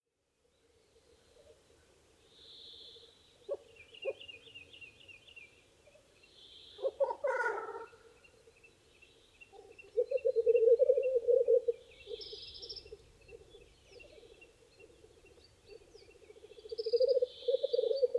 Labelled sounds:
Black Grouse (Lyrurus tetrix)
- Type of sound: song
- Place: Vithatten, Skellefteå, Västerbottens län, Sweden
- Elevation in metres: 320
- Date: 2019-05-20 06:00